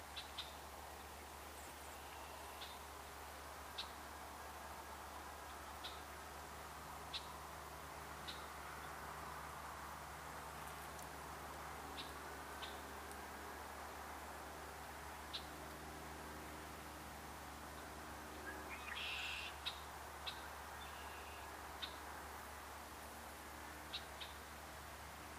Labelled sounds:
Red-winged Blackbird (Agelaius phoeniceus)
- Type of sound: call, song
- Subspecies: phoeniceus
- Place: Croton Point Park, Croton-on-Hudson, Westchester County, New York, United States
- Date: 2012-02-19 16:30
- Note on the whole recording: About 50 birds on ground, some males displaying